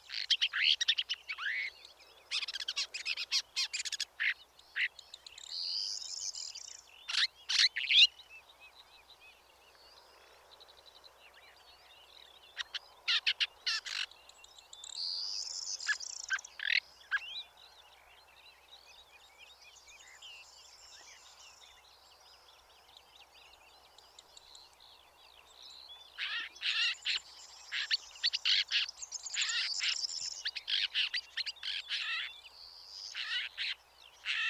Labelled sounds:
Woodchat Shrike (Lanius senator)
- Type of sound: song